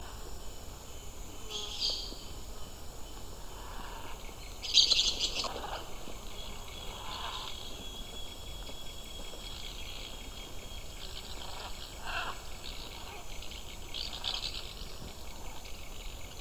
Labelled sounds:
Golden-winged Parakeet (Brotogeris chrysoptera)
- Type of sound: call
- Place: Presidente Figueiredo area, Amazonas, Brazil
- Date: 2006-07-18 10:30
- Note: ID certainty 100%. (Archiv. tape 392 side A track 14 seq. B)